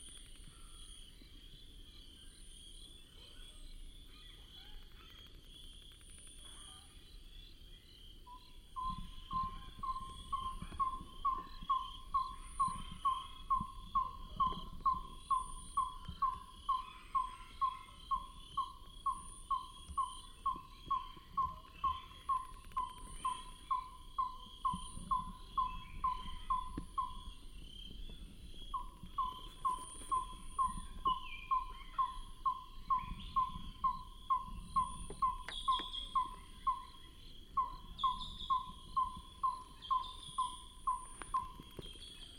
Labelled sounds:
Karthala Scops Owl (Otus pauliani)
- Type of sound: song